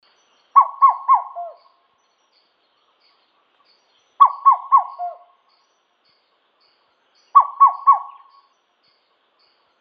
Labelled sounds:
Madagascar Cuckoo (Cuculus rochii)
- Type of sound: song
- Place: Ranomafana National Park, Madagascar
- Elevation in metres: 950
- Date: 2012-11-12